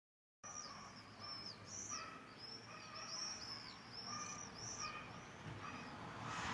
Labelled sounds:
Common Swift (Apus apus)
- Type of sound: call
- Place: Castel Focognano (Rassina), Provincia di Arezzo, Toscana, Italy
- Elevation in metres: 300
- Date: 2020-05-22